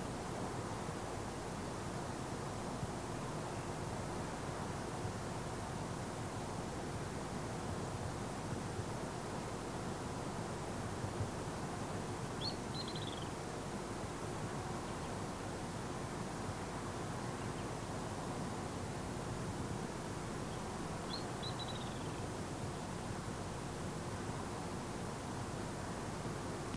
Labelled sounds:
Line-cheeked Spinetail (Cranioleuca antisiensis)
- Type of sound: song